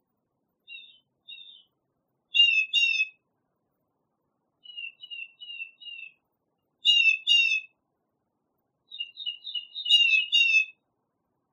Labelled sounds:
Northern Mockingbird (Mimus polyglottos)
- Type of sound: call